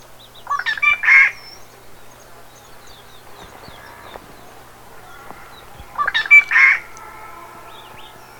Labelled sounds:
Grey Treepie (Dendrocitta formosae)
- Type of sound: song?
- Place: Khare Village, Nepal
- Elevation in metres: 1850
- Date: 1999-03-14